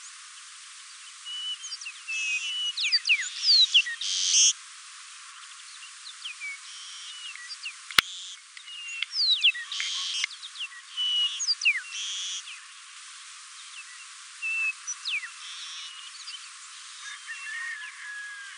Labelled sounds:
Peruvian Meadowlark (Leistes bellicosus)
- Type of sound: song
- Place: San Marcos, Cajamarca, Peru
- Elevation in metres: 2600
- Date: 2017-10-29 06:30